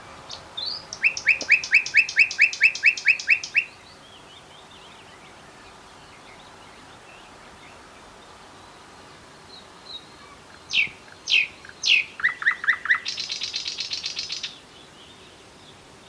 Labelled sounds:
Thrush Nightingale (Luscinia luscinia)
- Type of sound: song